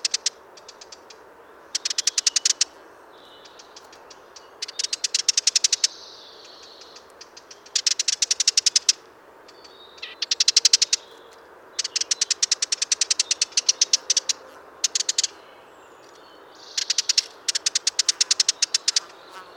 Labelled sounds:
Sardinian Warbler (Curruca melanocephala)